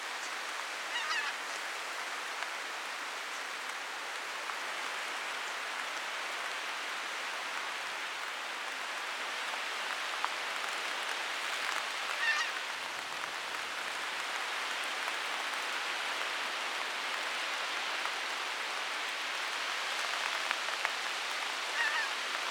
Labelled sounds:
Greater White-fronted Goose (Anser albifrons)
- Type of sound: call, flight call
- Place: Gedser, Kroghage, Denmark
- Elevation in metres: 3
- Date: 2017-10-29 10:06
- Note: Call of single bird's call on migration. Calls spaced far apart and weak recording due to distance to bird. Rainy day. Filtering option 'high pass' used in Audacity